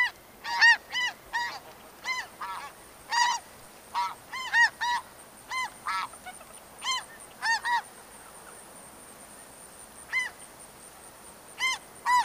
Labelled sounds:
Snow Goose (Anser caerulescens)
- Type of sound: flight call